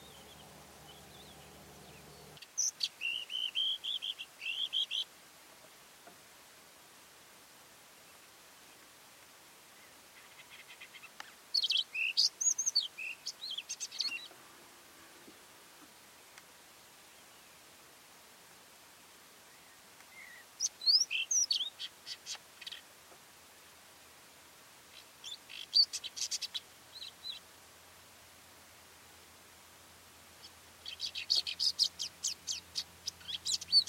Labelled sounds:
Sabota Lark (Calendulauda sabota)
- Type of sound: mimicking
- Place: Carnarvon, Bo-Karoo, Northern Cape, South Africa
- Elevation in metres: 1400
- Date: 2016-08-12 07:30